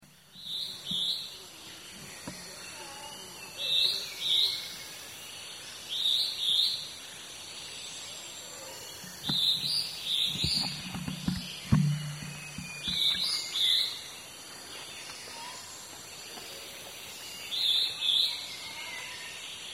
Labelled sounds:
Yellow-bellied Bulbul (Alophoixus phaeocephalus)
- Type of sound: song
- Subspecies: phaeocephalus
- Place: Taman Negara National Park, Malaysia
- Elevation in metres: 110
- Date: 2015-08-11 11:30
- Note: bird in the jungle, not seen